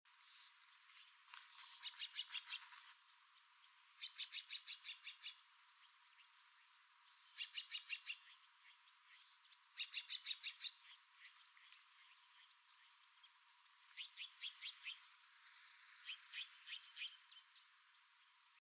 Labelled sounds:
Mexican Jay (Aphelocoma wollweberi)
- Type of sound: call, song
- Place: Arteaga, Coahuila de Zaragoza, Mexico
- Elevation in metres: 2100
- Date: 2018-03-30 09:30